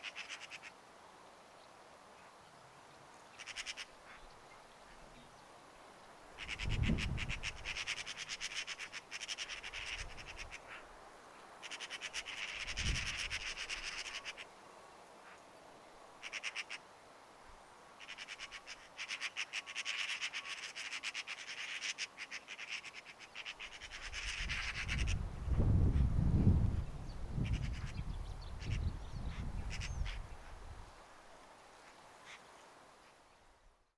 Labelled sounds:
Eurasian Magpie (Pica pica)
- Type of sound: call